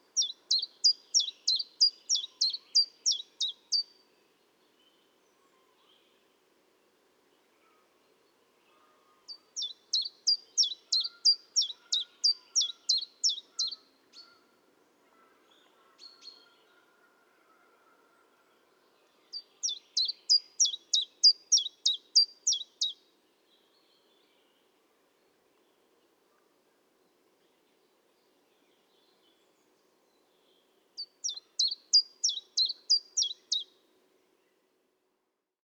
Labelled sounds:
Common Chiffchaff (Phylloscopus collybita)
- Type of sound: song